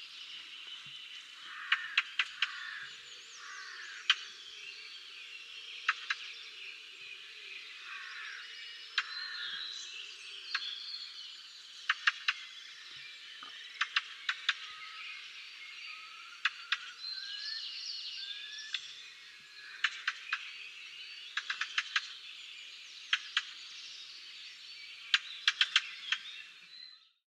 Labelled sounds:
Ring Ouzel (Turdus torquatus)
- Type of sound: call